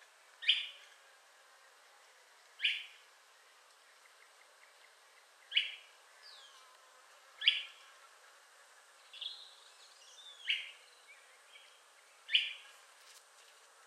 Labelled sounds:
Brown-crested Flycatcher (Myiarchus tyrannulus)